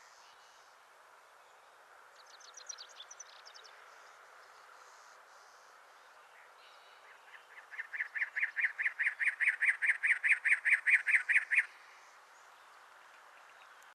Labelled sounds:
Cactus Wren (Campylorhynchus brunneicapillus)
- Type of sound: song